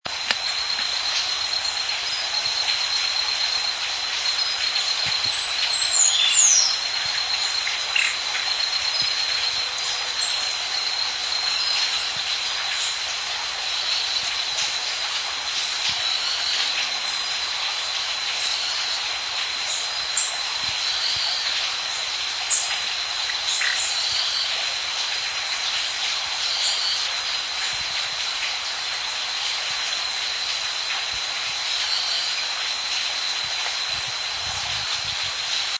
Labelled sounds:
Half-collared Sparrow (Arremon semitorquatus)
- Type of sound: call, song
- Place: Taquaril - Petrópolis - RJ, Brazil
- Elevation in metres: 1000
- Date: 2007-04-23 06:50